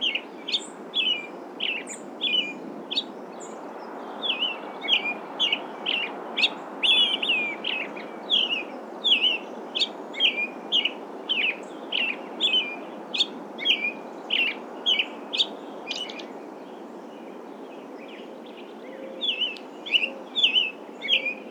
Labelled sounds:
Olive-sided Flycatcher (Contopus cooperi)
- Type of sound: song